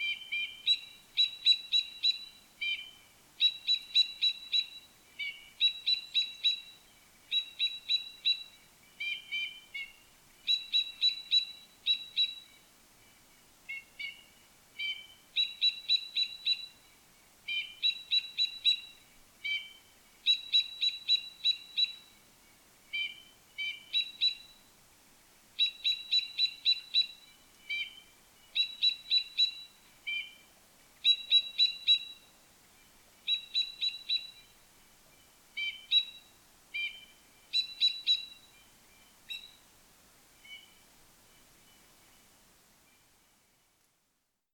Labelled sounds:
Two-barred Crossbill (Loxia leucoptera)
- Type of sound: call